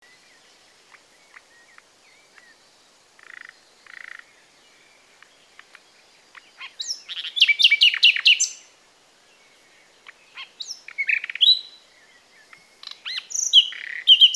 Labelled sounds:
Common Nightingale (Luscinia megarhynchos)
- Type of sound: Song
- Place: Karsibór, Western Pomerania, Poland
- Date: 2012-06-14 3:35
- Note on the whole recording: the same bird as XC103771